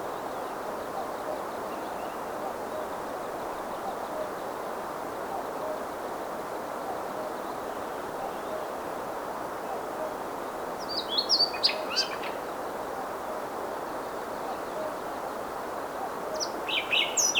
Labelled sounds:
Siberian Rubythroat (Calliope calliope)